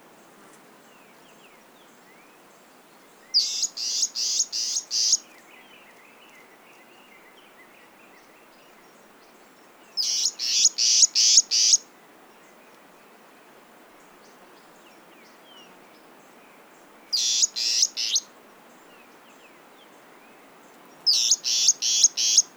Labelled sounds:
Rufous-tailed Antbird (Drymophila genei)
- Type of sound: canto